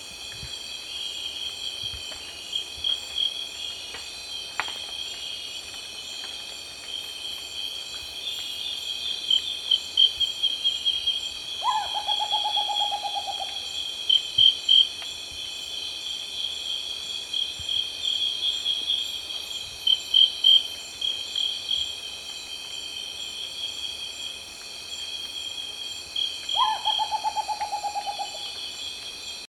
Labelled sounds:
Rufous Potoo (Nyctibius bracteatus)
- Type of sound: song